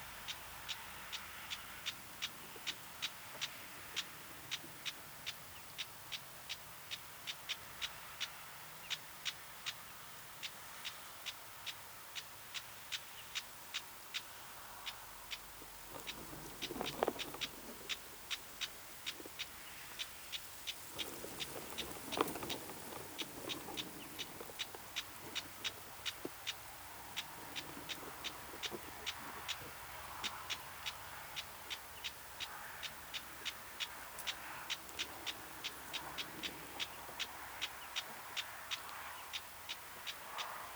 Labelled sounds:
Booted Warbler (Iduna caligata)